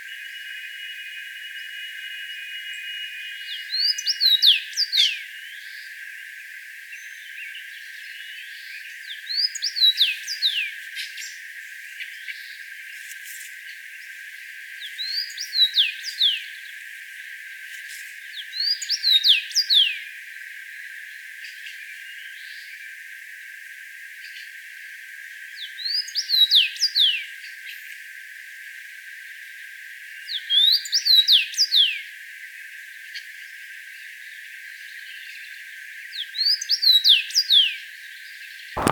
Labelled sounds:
Common Rosefinch (Carpodacus erythrinus)
- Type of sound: song